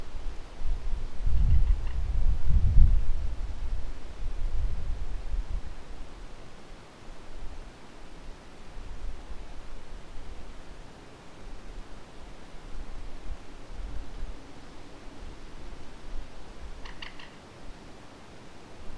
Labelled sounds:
Common Moorhen (Gallinula chloropus)
- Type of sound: nocturnal flight call
- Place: Great Britain (near London), Greater London, England, United Kingdom
- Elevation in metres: 70
- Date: 2020-09-25 04:30